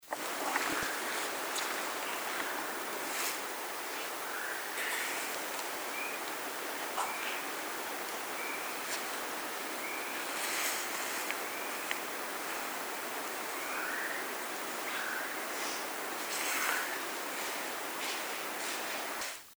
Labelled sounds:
Great Spotted Kiwi (Apteryx haastii)
- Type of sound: song
- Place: Paparoa National Park, New Zealand
- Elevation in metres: 300
- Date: 2016-11-18 00:00
- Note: Presumed response to playback from unseen pair (probably different individuals from XC345367) in Manuka second growth clearing amid lowland podocarp forest